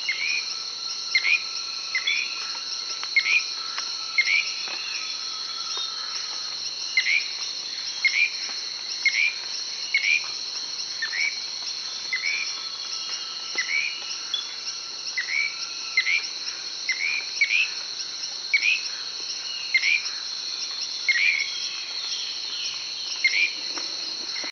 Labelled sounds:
Snow-capped Manakin (Lepidothrix nattereri)
- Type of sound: song